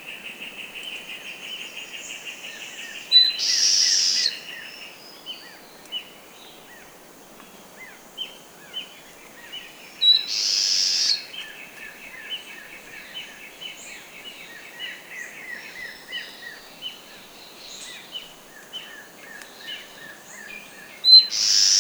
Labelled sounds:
Ochre-rumped Antbird (Drymophila ochropyga)
- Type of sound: canto